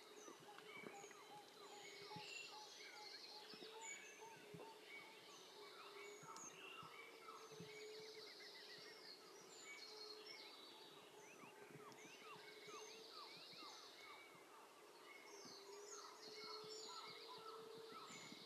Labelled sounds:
Mountain Trogon (Trogon mexicanus)
- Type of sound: song